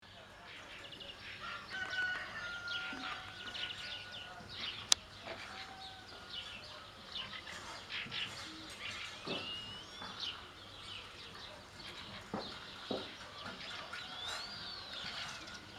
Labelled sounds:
Common Starling (Sturnus vulgaris)
- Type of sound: song
- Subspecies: vulgaris
- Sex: male
- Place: Toky, Pidvolochys'kyi district, Ternopil's'ka oblast, Ukraine
- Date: 2016-04-06 09:30